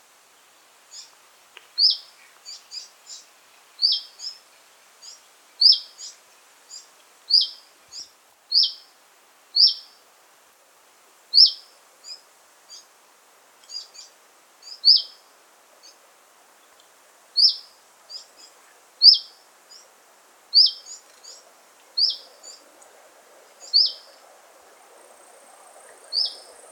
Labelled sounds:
Common Chiffchaff (Phylloscopus collybita)
- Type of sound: call